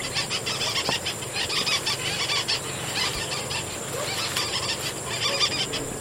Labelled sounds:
White-browed Crake (Poliolimnas cinereus)
- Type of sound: call
- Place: PICOP, Bislig, Mindanao, Philippines
- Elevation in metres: 160
- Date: 2015-01-25 19:00